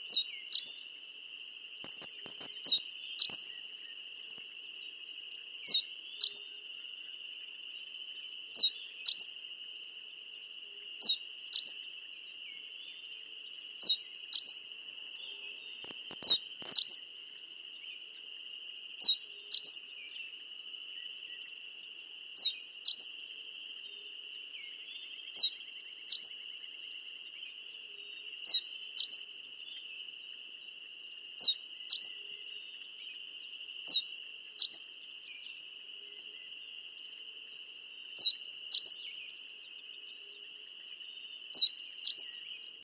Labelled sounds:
Santa Marta Brushfinch (Atlapetes melanocephalus)
- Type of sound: song